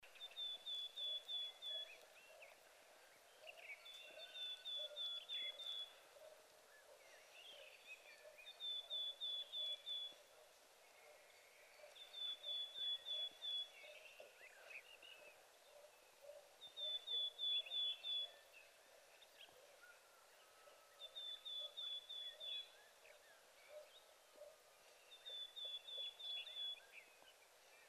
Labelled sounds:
Willow Tit (Poecile montanus)
- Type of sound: song
- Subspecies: salicarius
- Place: Janowica village, Poland
- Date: 2008-03-23 14:00
- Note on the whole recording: typical teritorial song of male, geaven only in breding season